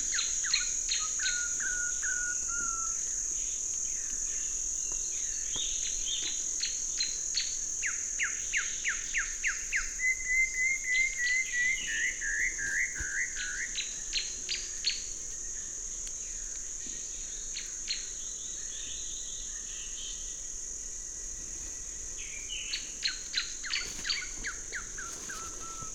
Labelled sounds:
Yellow-eyed Bristlebill (Bleda ugandae)